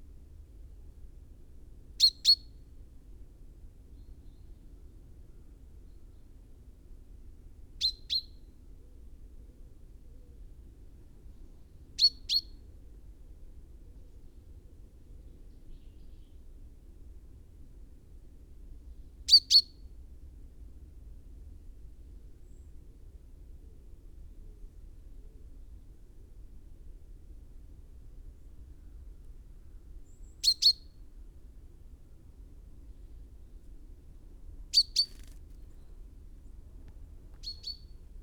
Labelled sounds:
Common Chaffinch (Fringilla coelebs)
- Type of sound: call